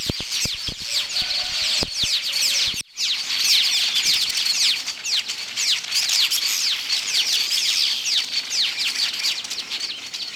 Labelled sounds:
Village Weaver (Ploceus cucullatus)
- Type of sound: call, song
- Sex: female, male
- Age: adult
- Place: Central Kanyamwa (near MIrogi), Ndhiwa, Homa Bay County, Kenya
- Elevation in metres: 1400
- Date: 2023-05-30 07:00